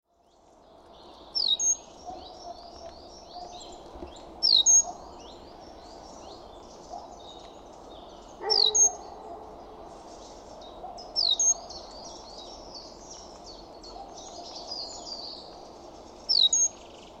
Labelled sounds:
Great Tit (Parus major)
- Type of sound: song
- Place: Sisalde, Ames, A Coruña, Galicia, Spain
- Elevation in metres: 30
- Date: 2023-01-29 09:30